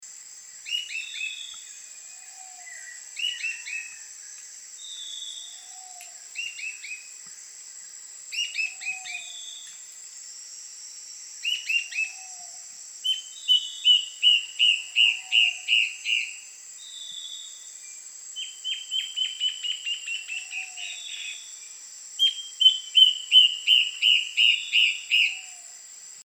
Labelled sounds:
Yellow-browed Antbird (Hypocnemis hypoxantha)
- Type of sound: call, song
- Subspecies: hypoxantha
- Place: Pueblo Nuevo, Mitú, Colombia
- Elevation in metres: 200
- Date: 2014-02-17